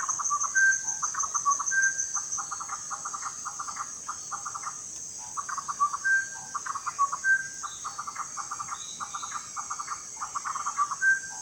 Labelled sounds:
Song Wren (Cyphorhinus phaeocephalus)